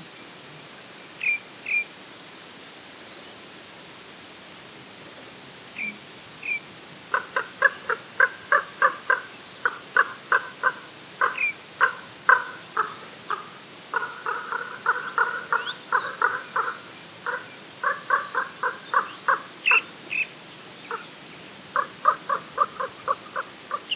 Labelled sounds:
Northern Raven (Corvus corax)